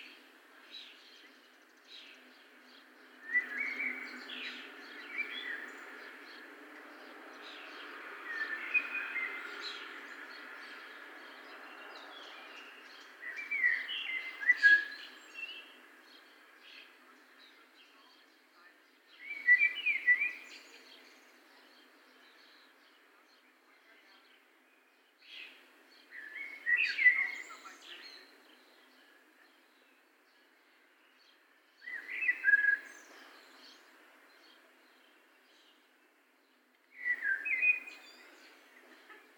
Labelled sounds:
Common Blackbird (Turdus merula)